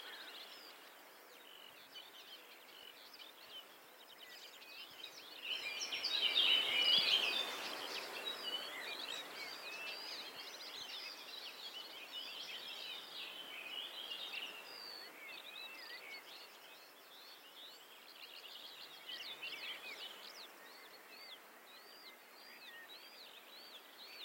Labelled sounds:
Eurasian Skylark (Alauda arvensis)
- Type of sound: song